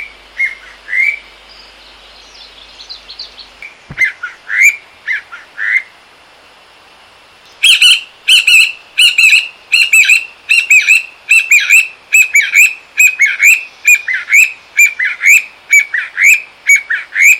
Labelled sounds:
Chinese Bamboo Partridge (Bambusicola thoracicus)